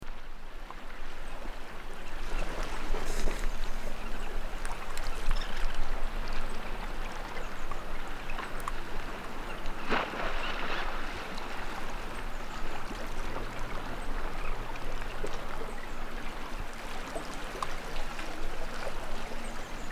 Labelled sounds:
Black Turnstone (Arenaria melanocephala)
- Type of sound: call
- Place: Tower Point, Metchosin, Vancouver Island, BC, Canada
- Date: 2013-02-12 09:08
- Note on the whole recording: 14 SURF, 3 BLTU in mixed flock. Recorded on a Marantz PMD661 recorder using a Sennheiser ME66 microphone